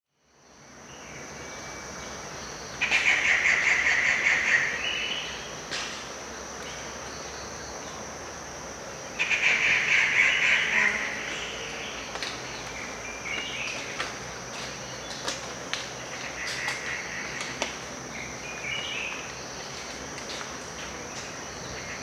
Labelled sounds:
Rufous Treepie (Dendrocitta vagabunda)
- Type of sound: call
- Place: Bardiya National Park, Bardiya, Lumbini Province, Nepal
- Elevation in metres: 170
- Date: 2023-02-26 17:30